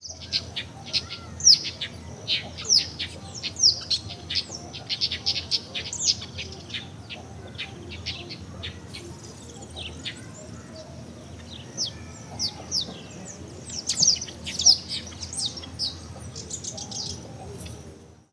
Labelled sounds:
Black-headed Weaver (Ploceus melanocephalus)
- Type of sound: call, song
- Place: Observatório de São Lourenço (near Almancil), Loulé, Faro, Portugal
- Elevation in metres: 0
- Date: 2022-04-18 16:27